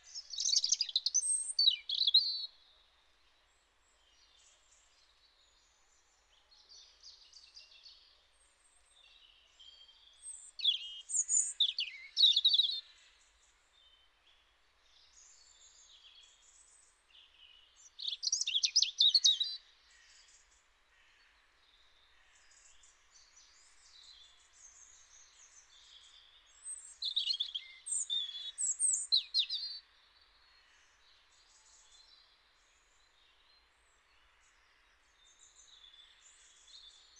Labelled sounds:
European Robin (Erithacus rubecula)